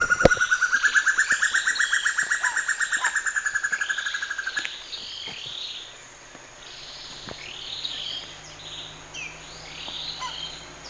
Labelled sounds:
Banded Broadbill (Eurylaimus javanicus)
- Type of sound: call
- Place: Kaeng Krachan National Park, Phetchaburi, Thailand
- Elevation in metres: 440
- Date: 2022-07-04 07:00